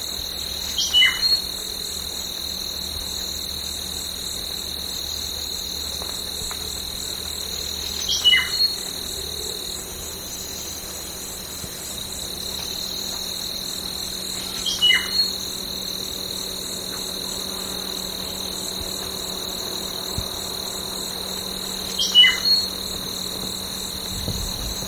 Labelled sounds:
Black Thicket Fantail (Rhipidura maculipectus)
- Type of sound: song